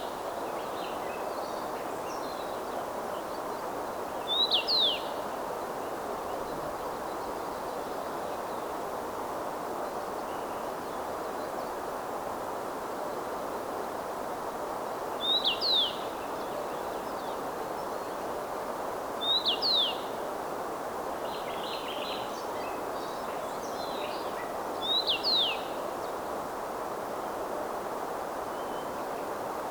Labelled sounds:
Common Rosefinch (Carpodacus erythrinus)
- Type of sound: song